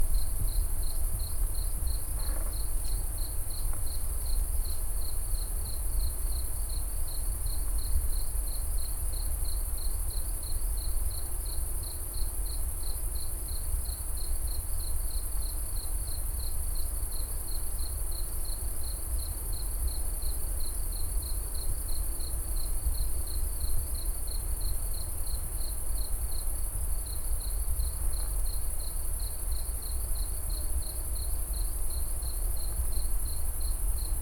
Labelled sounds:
Field Cricket (Gryllus campestris)
- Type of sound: calling song
- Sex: male
- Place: Arrondissement de Vichy (near Le Breuil), Allier, Auvergne-Rhône-Alpes, France
- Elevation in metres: 360
- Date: 2023-07-09 22:00